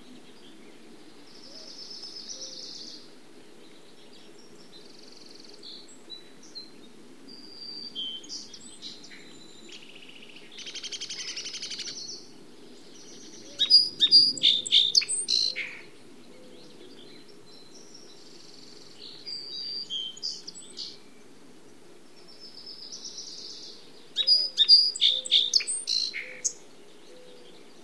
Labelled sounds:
Song Sparrow (Melospiza melodia)
- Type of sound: song